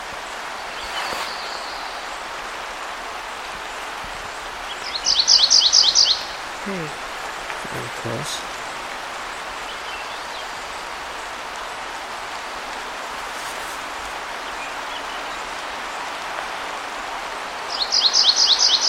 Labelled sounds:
MacGillivray's Warbler (Geothlypis tolmiei)
- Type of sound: song
- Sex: male
- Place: Moore's Meadow Nature Park, Prince George, British Columbia, Canada
- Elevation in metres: 621
- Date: 2013-06-25 10:00